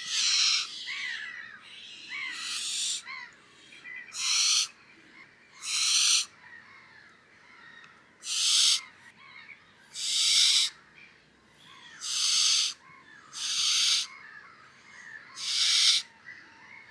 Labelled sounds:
Western Barn Owl (Tyto alba)